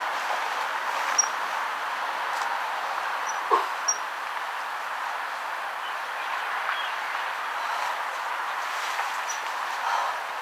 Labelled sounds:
Pale-legged Leaf Warbler (Phylloscopus tenellipes)
- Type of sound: call
- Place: 東引資源回收場, Taiwan
- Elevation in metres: 40
- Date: 2022-04-20 15:30